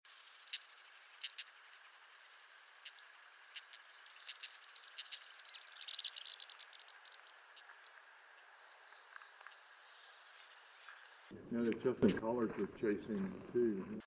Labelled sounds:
Chestnut-collared Swift (Streptoprocne rutila)
- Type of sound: call
- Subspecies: griseifrons
- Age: adult
- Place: P.N. Cascada de Basaseachic, Chihuahua, Mexico
- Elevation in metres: 2100
- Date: 2021-08-15 08:01
- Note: the species was seen at this spot, but not specifically while making the call; interval shortened at 0:11, when seen, and I did not hear anything in the field, but the mic did pick it up in the midst of an annotation of the event, the swift audible to me now with amplification (right after 0:11.5)